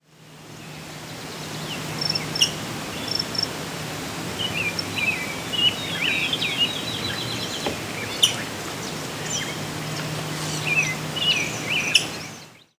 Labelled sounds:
Rose-breasted Grosbeak (Pheucticus ludovicianus)
- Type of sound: call
- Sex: male
- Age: adult
- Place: Buckhorn SP, Juneau County, Wisconsin, United States
- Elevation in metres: 280
- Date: 2023-06-21 20:31